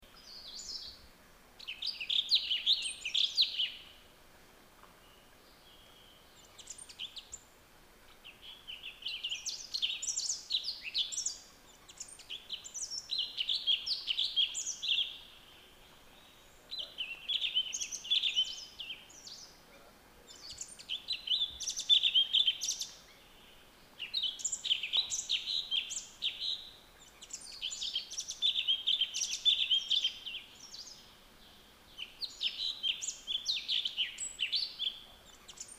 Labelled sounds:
Orange-bellied Leafbird (Chloropsis hardwickii)
- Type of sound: song
- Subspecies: hardwickii
- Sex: male
- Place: Yay Aye Forest Reserve, near Kalau, Myanmar
- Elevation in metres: 1425
- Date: 2011-01-21 10:35